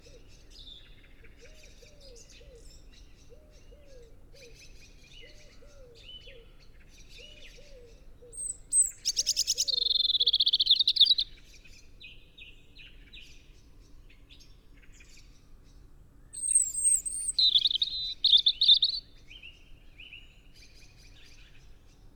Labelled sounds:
European Robin (Erithacus rubecula)
- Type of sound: song
- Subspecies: melophilus
- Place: Great Britain (near Helperthorpe), North Yorkshire, England, United Kingdom
- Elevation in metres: 80
- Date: 2019-02-14 05:46